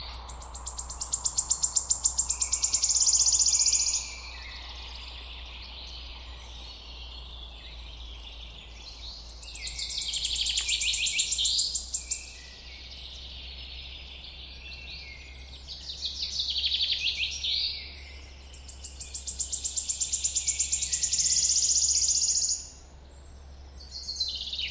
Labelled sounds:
Wood Warbler (Phylloscopus sibilatrix)
- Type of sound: song
- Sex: male
- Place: Vouillé, Vienne, Nouvelle-Aquitaine, France
- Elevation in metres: 140
- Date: 2018-05-01 08:30
- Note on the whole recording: Mixed forest, hardwood plot (mainly oaks). Unpaired male, different from XC437220 and XC437221